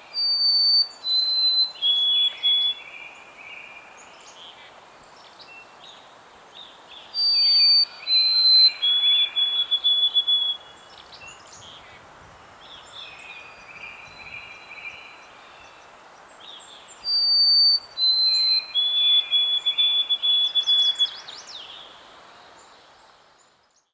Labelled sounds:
White-throated Sparrow (Zonotrichia albicollis)
- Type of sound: song